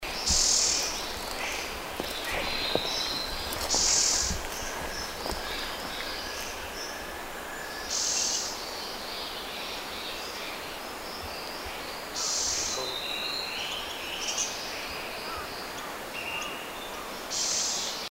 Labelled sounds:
Small Niltava (Niltava macgrigoriae)
- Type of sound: call
- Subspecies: signata
- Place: Tingtibi, Zhemgang, Bhutan
- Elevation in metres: 550
- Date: 2012-11-12 09:00
- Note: Calling from thick understory